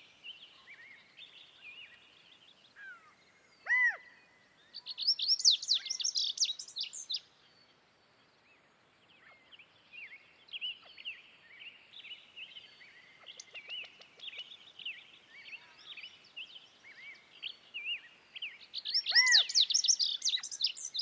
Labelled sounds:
Lazuli Bunting (Passerina amoena)
- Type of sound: song